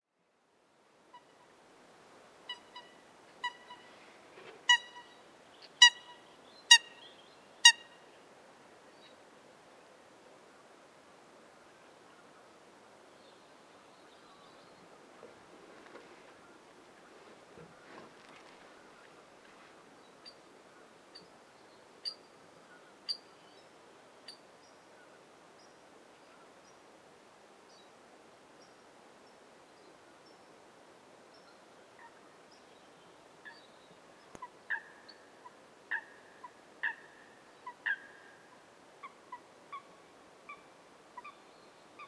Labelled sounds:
Eurasian Coot (Fulica atra)
- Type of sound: call
- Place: Saadjärve Yacht Club Holiday Resort (near Tabivere), Tartu, Tartu maakond, Estonia
- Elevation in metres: 60
- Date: 2023-04-25 01:00